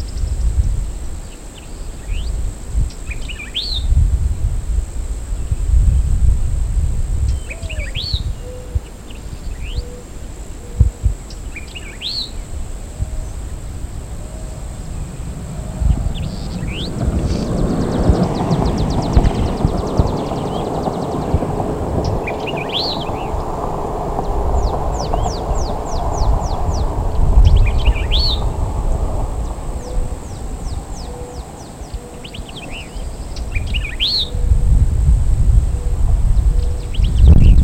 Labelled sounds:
White-eyed Vireo (Vireo griseus)
- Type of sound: song